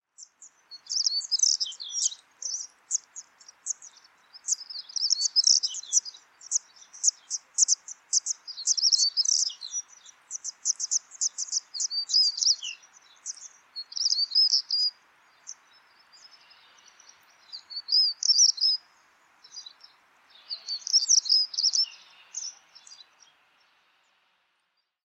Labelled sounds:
European Stonechat (Saxicola rubicola)
- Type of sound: song
- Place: Rua do Castro Máximo, São Vicente, Braga, Portugal
- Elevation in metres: 180
- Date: 2024-03-05 10:13